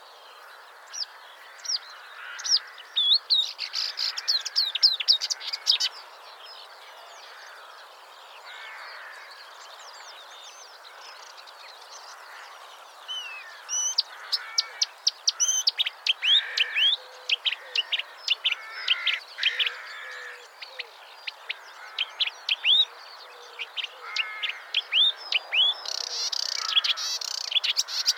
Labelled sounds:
Marsh Warbler (Acrocephalus palustris)
- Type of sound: song